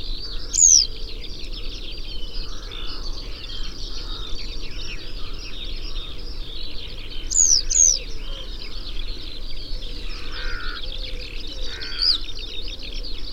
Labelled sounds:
Western Yellow Wagtail (Motacilla flava)
- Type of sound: call